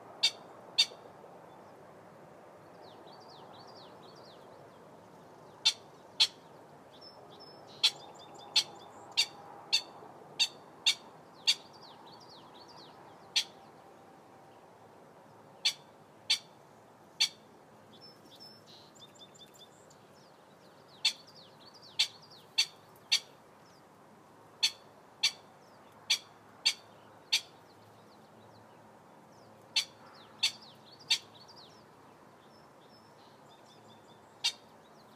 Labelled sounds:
Ridgway's Rail (Rallus obsoletus)
- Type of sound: call